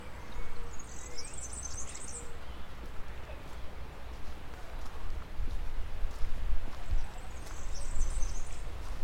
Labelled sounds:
European Serin (Serinus serinus)
- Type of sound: call, song
- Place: Baix Camp (near Cambrils), Tarragona, Catalunya, Spain
- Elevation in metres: 0
- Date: 2020-06-08 09:00